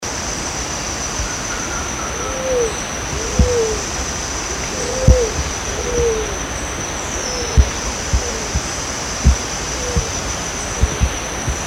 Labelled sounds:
Red-knobbed Imperial Pigeon (Ducula rubricera)
- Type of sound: song
- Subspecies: rufigula
- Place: lower Baranaigasi Ridge, Makira, Solomon Islands
- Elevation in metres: 350
- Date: 2006-12-07 10:10
- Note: Not seen. Tape ref. B 473-475